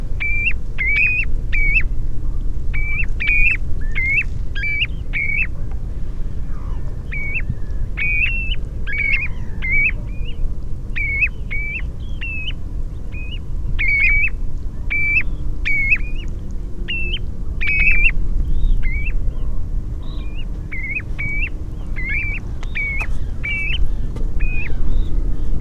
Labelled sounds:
Common Ringed Plover (Charadrius hiaticula)
- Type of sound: flight call
- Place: Ireland (near Tacumshane), Wexford, County Wexford, Ireland
- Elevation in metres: 0
- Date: 2021-08-25 09:00